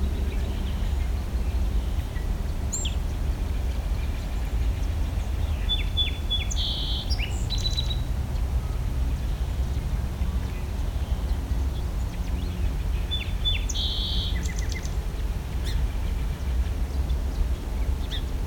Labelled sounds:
Song Sparrow (Melospiza melodia)
- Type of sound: song